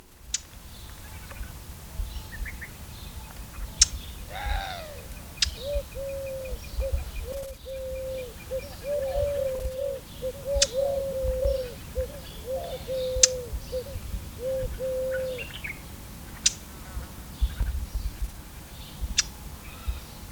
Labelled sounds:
Lesser Whitethroat (Curruca curruca)
- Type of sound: call
- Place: HaArava Region, Be'er Sheva, South District, Israel
- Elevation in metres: 80
- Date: 2016-04-13 17:40